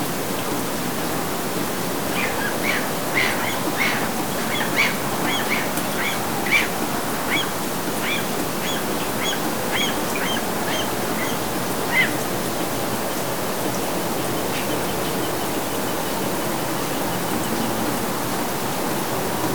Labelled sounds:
Common Gull (Larus canus)
- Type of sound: call
- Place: Amersfoort, Amersfoort, Utrecht, Netherlands
- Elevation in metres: 10
- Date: 2019-10-05 02:55
- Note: Night recording in garden. Calls sound like gull-calls, but the following wing-beats don't seem to match with gull